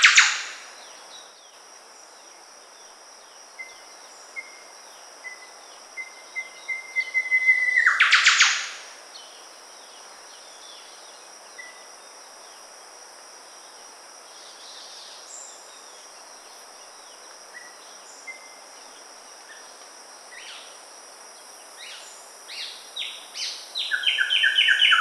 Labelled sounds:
Oriole Whistler (Pachycephala orioloides)
- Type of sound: song